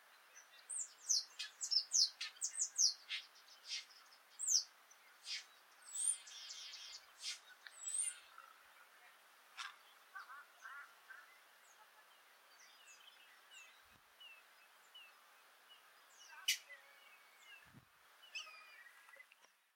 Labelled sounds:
Black-headed Weaver (Ploceus melanocephalus)